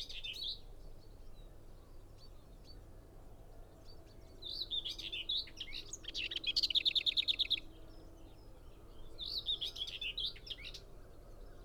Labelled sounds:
Lesser Whitethroat (Curruca curruca)